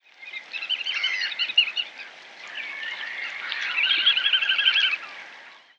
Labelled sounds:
Bar-tailed Godwit (Limosa lapponica)
- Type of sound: call
- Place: Lillskärsudden, Västerbottens län, Sweden
- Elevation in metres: 0
- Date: 2022-05-09 08:30